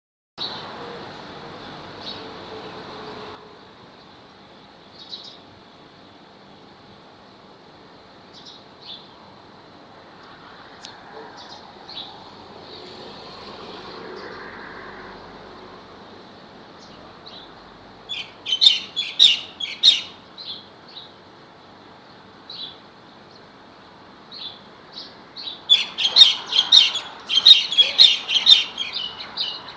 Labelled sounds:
Common Myna (Acridotheres tristis)
- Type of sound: call
- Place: Liwa, Al Batinah North Governorate, Oman
- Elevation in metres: 0
- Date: 2015-10-03 06:00
- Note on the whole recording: Pair of birds perched on a roof next to a busy square